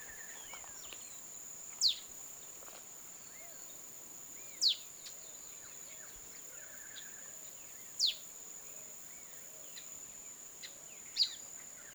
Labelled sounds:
Lined Seedeater (Sporophila lineola)
- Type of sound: call